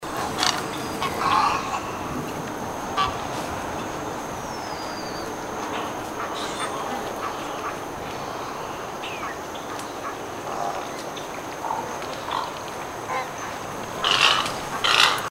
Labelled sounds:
Great Egret (Ardea alba)
- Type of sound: call
- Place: Arthur R. Mitchell Loxahatchee Natonal Wildlife Refuge, Palm Beach, Florida, United States
- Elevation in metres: 0
- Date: 2013-04-12 14:30
- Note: Several birds feeding on minnows in shallow, brackish water